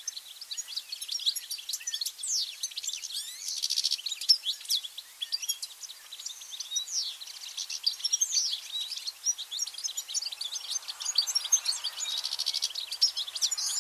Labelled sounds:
European Goldfinch (Carduelis carduelis)